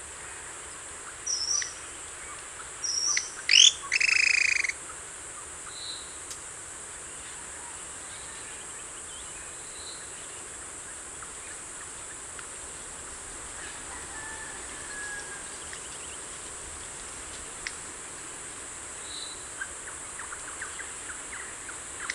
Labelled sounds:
Pale-eyed Pygmy Tyrant (Atalotriccus pilaris)
- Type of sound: call